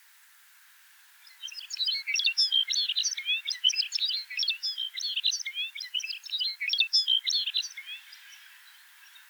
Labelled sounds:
Lapland Longspur (Calcarius lapponicus)
- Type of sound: song
- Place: Toolik Field Station, North Slope, Alaska, United States
- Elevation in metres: 750
- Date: 2020-05-24 07:00